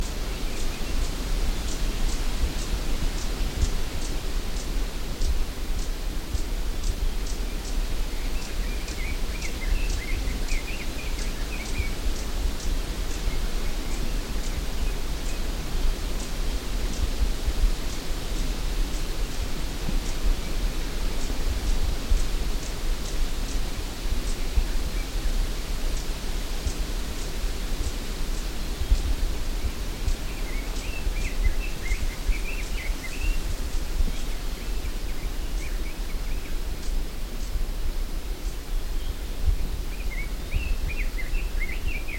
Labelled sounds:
Yellow-bellied Bush Warbler (Horornis acanthizoides)
- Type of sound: call
- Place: Hunan province, Ba Da Gong Shan, China
- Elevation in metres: 1800
- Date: 2010-06-04